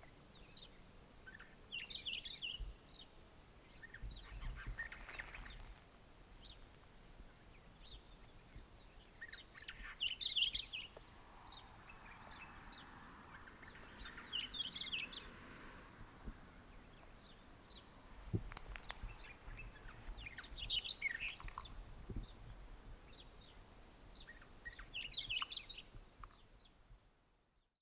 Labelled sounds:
Hume's Wheatear (Oenanthe albonigra)
- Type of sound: song